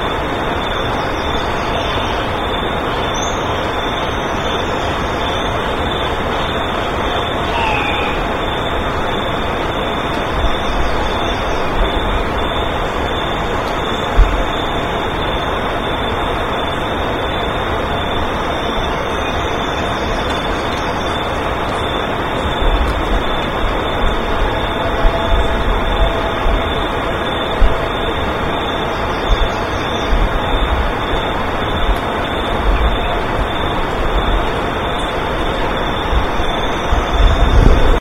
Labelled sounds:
Andean Cock-of-the-rock (Rupicola peruvianus)
- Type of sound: song